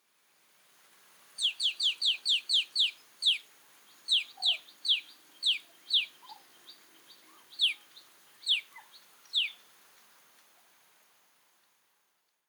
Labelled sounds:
Common Tailorbird (Orthotomus sutorius)
- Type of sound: call
- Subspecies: maculicollis
- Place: Nong Khamsen wetland, Vientiane Prefecture, Laos
- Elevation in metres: 170
- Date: 2023-12-25 07:30